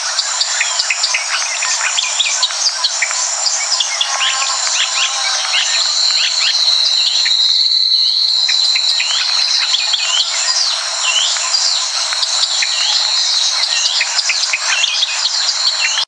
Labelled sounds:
Mackinnon's Shrike (Lanius mackinnoni)
- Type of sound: song